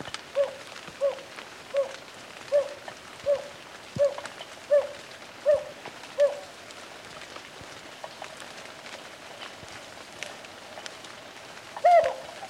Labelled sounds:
Jocotoco Antpitta (Grallaria ridgelyi)